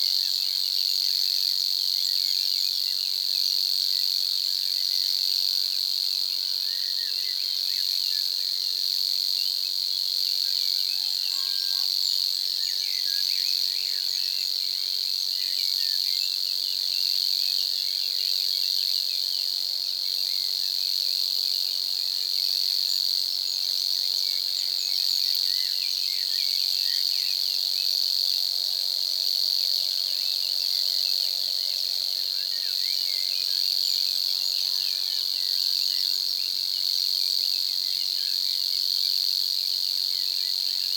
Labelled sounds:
Savi's Warbler (Locustella luscinioides)